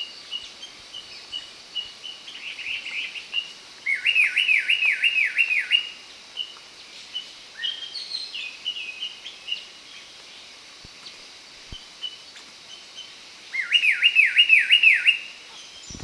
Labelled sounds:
Himalayan Cutia (Cutia nipalensis)
- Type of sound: Call